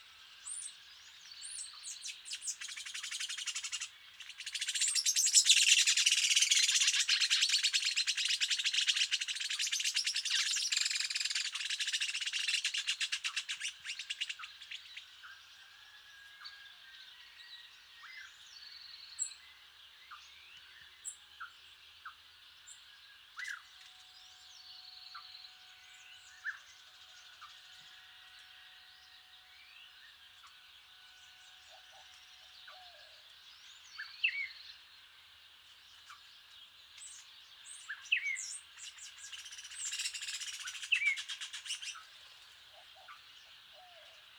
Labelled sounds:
White-throated Towhee (Melozone albicollis)
- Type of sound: call